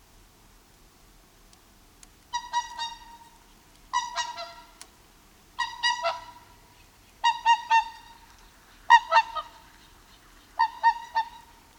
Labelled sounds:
Whooper Swan (Cygnus cygnus)
- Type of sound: flight call